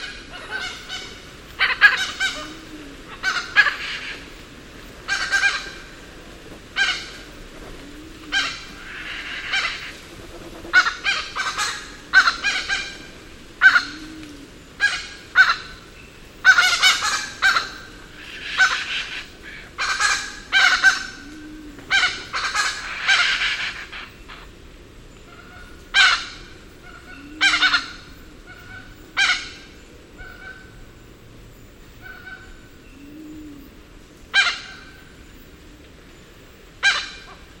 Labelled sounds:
Sulawesi Hornbill (Rhabdotorrhinus exarhatus)
- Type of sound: call
- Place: Sulawesi: Tangkoko hills, Indonesia
- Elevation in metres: 90
- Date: 2017-08-05 10:00